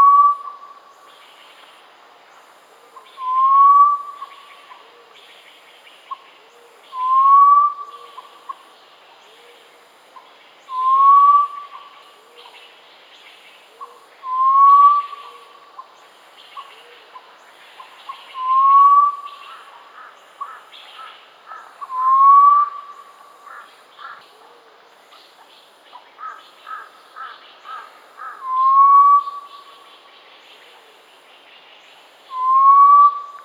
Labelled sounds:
Hill Partridge (Arborophila torqueola)
- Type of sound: song